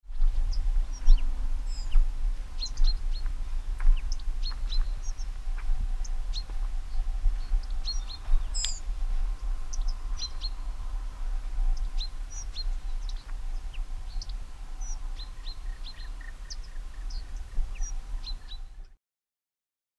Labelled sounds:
Redwing (Turdus iliacus)
- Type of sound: call
- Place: Gmina Dzierzgowo, Mława County, Masovian Voivodeship, Poland
- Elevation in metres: 140
- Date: 2018-10-14 07:30
- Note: A call in 0:01.5 and 0:08 s. Habitat: scrubs among the meadows. In the area: Meadow Pipits, Yellowhammers, Fieldfares, Chuffinch, Great Tits, Dunnock, Reed Buntings, Greenfinch. Maybe Redwing, Yellowhammer...?